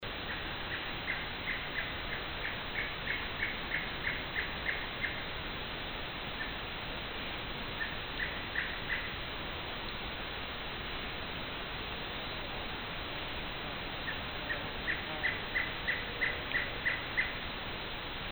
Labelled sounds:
Black-crested Antshrike (Sakesphorus canadensis)
- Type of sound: call
- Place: La Pedregoza, Puerto Carreño, Vichada, Colombia
- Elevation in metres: 60
- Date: 2013-01-05 05:30